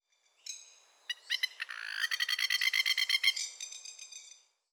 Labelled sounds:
Masked Lapwing (Vanellus miles)
- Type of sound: call, subsong
- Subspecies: novaehollandiae
- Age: adult
- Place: Brisbane City Botanic Gardens (near Brisbane City), Brisbane City, Queensland, Australia
- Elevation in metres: 10
- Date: 2023-03-17 22:00